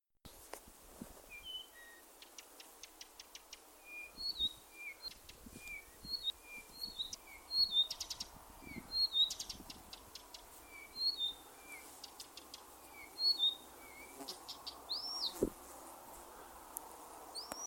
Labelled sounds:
Blyth's Reed Warbler (Acrocephalus dumetorum)
- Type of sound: song
- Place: Baltasound, Shetland Islands, Scotland, United Kingdom
- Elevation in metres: 10
- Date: 2019-06-23 12:30